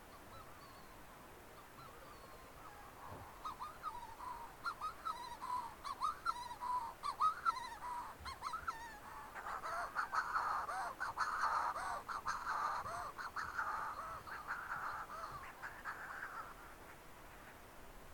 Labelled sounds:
Manx Shearwater (Puffinus puffinus)
- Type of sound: song